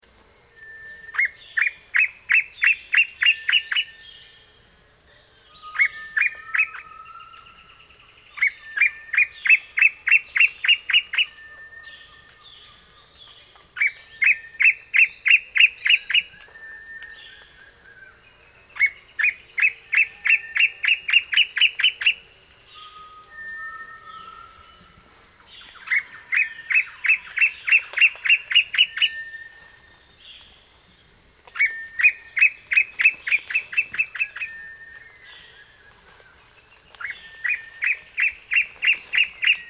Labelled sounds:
Black Antbird (Cercomacroides serva)
- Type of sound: song
- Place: Yasuní Research Station, Parque Nacional Yasuní, Orellana, Ecuador
- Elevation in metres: 250
- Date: 2010-08-18 06:50